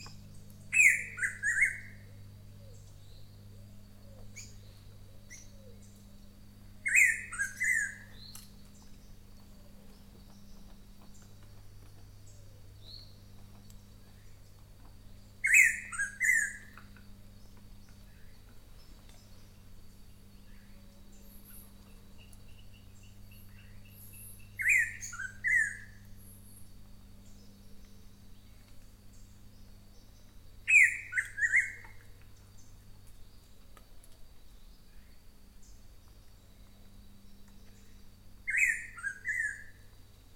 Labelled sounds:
Black-throated Grosbeak (Saltator fuliginosus)
- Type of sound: song
- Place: Botucatu, São Paulo, Brazil
- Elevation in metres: 850
- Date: 2018-07-23 09:00